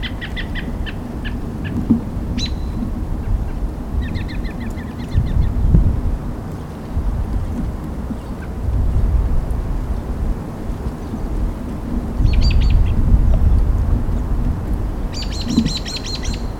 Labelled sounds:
American Robin (Turdus migratorius)
- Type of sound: call